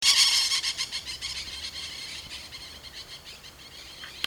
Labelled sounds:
Maroon-bellied Parakeet (Pyrrhura frontalis)
- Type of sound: flight call
- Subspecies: chiripepe
- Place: Capanema, Parana, Brazil
- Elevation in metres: 260
- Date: 2014-02-15 16:30